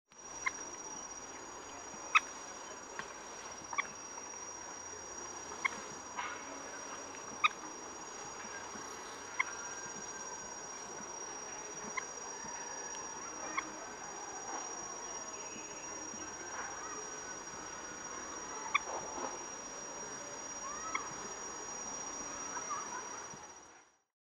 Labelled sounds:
Eastern Grey Woodpecker (Dendropicos spodocephalus)
- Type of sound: call
- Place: Negash lodge, Ethiopia
- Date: 2015-12-20 16:00